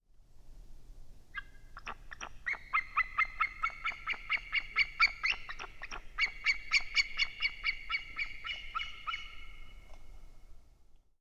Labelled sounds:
White-tailed Eagle (Haliaeetus albicilla)
- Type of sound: call
- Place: Sjulsmark, Västerbottens län, Sweden
- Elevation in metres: 90
- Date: 2019-01-03 10:00